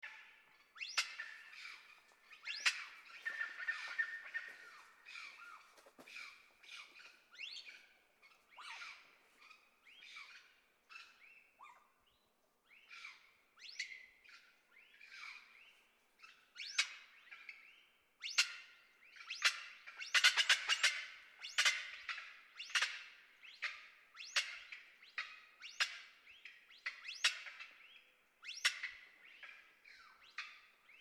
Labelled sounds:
Rufous-bellied Chachalaca (Ortalis wagleri)
- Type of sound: call
- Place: Reserva Monte Mojino, Sonora, Mexico
- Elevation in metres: 320
- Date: 2013-12-16 15:00
- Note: Several individuals calling in a riparian drainage